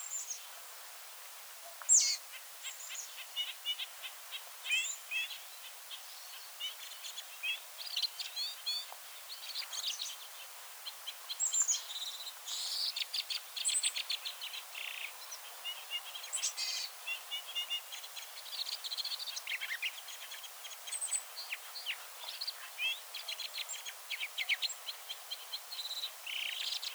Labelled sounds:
Two-barred Crossbill (Loxia leucoptera)
- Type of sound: song